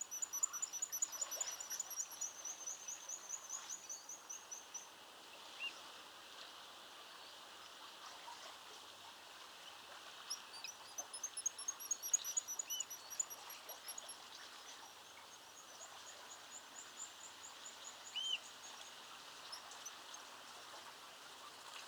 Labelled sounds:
Black Guillemot (Cepphus grylle)